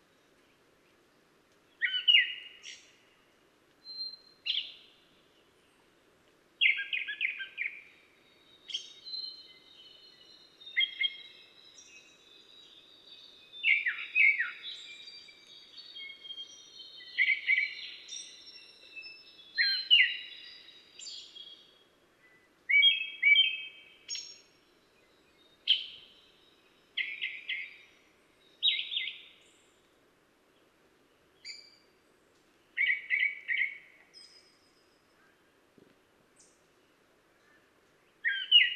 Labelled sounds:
Black Thrush (Turdus infuscatus)
- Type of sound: song